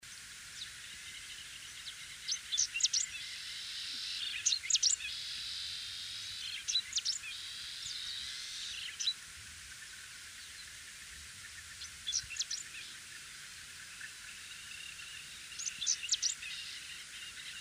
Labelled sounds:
Correndera Pipit (Anthus correndera)
- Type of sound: nupcial
- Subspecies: chilensis
- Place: Santa Ines, Lampa, Chile
- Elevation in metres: 500
- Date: 2009-08-22 12:00